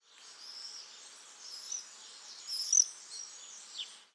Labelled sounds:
Common Swift (Apus apus)
- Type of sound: flight call
- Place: Gmina Jerzmanowa (near Jaczów), Powiat głogowski, Dolnośląskie, Poland
- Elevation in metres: 130
- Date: 2023-06-26 13:30